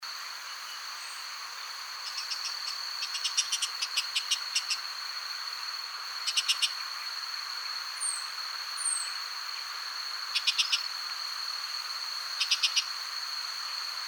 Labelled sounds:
Yellow-eyed Black Flycatcher (Melaenornis ardesiacus)
- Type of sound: alarm call, call
- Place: Buhoma, Bwindi Impenetrable Forest, Uganda
- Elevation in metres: 1500
- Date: 2015-03-02 08:19
- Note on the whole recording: Two individuals chasing each other. Habitat: primary evergreen forest